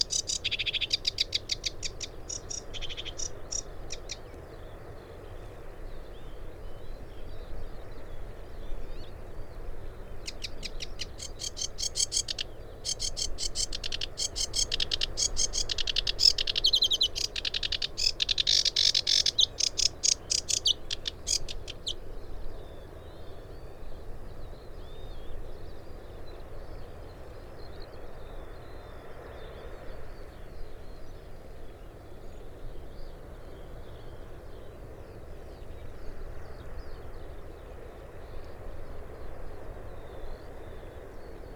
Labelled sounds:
Sedge Warbler (Acrocephalus schoenobaenus)
- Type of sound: song
- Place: Argyll and Bute, Scotland, United Kingdom
- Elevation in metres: 30
- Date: 2018-06-25 08:05